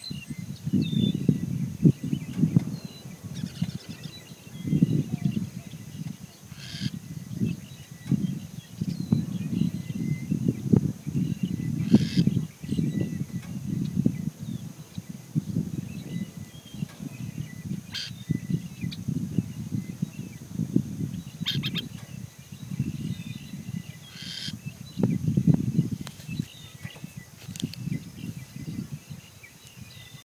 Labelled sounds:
Burrowing Owl (Athene cunicularia)
- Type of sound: alarm call